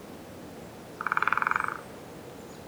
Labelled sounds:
Great Spotted Woodpecker (Dendrocopos major)
- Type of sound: drumming
- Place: Ermistu, Pärnu City, Pärnu County, Estonia
- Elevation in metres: 40
- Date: 2024-03-24 09:30